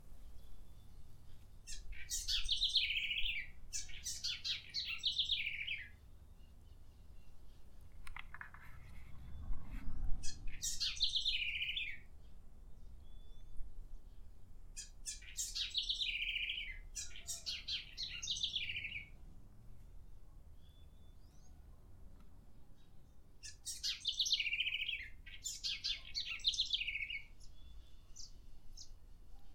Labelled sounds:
House Wren (Troglodytes aedon)
- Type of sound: song
- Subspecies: musculus
- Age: adult
- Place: Itapira, Itapira, São Paulo, Brazil
- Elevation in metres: 600
- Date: 2022-07-24 10:35